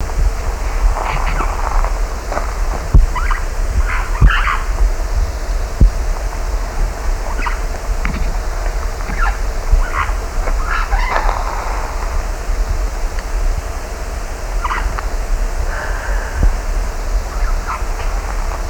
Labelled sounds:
White-capped Parrot (Pionus seniloides)
- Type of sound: call
- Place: Yanacocha Reserve, Pichincha, Ecuador
- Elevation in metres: 3500
- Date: 1996-11-10